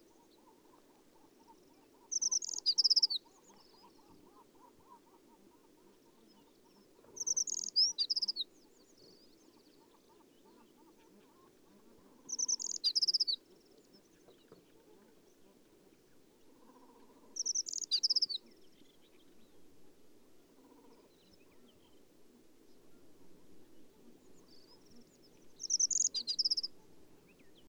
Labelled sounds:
Brown Accentor (Prunella fulvescens)
- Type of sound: song